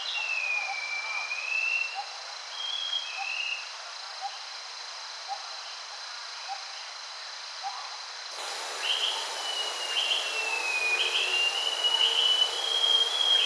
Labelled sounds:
Black Shama (Copsychus cebuensis)
- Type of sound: song